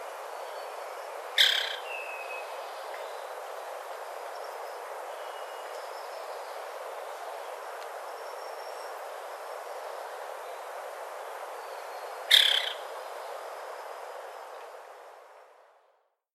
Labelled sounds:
Collared Trogon (Trogon collaris)
- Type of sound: call
- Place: Un Poco del Choco, Pichincha, Ecuador
- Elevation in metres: 1200
- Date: 2014-11-26 08:30